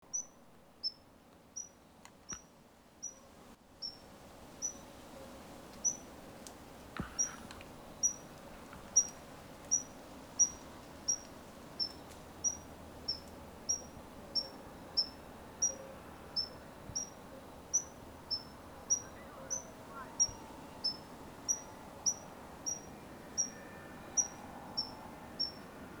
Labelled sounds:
Pale-legged Leaf Warbler (Phylloscopus tenellipes)
- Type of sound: call
- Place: “ Near Cixi” Hangzhou Bay Wetlands Centre, China
- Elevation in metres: 5
- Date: 2010-10-06 14:00
- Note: Same bird as XC78272. Bird not seen. Calls of P. borealoides (Sakhalin Leaf Warbler) and differentiation from P. tenellipes not well documented